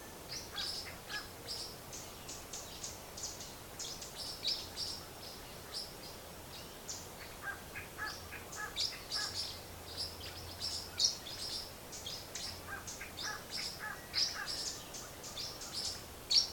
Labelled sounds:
Spectacled Parrotlet (Forpus conspicillatus)